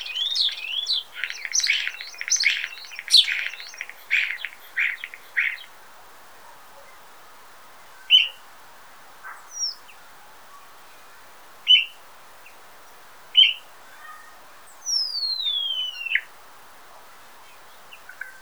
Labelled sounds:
Common Starling (Sturnus vulgaris)